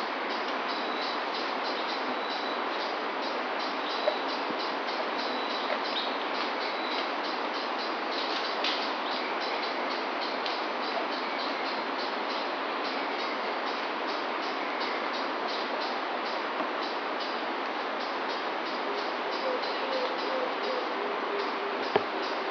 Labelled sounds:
Eastern Bronze-naped Pigeon (Columba delegorguei)
- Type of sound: call